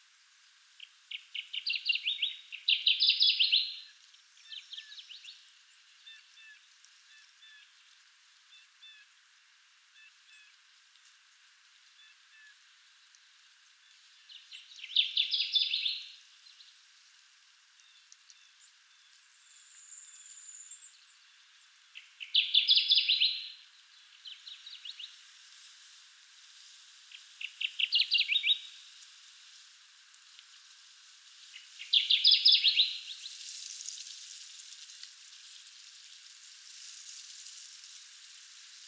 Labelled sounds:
Kirtland's Warbler (Setophaga kirtlandii)
- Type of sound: song